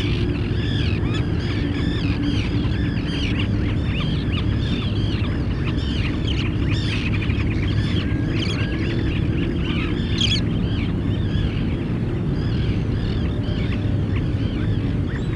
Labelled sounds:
Semipalmated Plover (Charadrius semipalmatus)
- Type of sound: call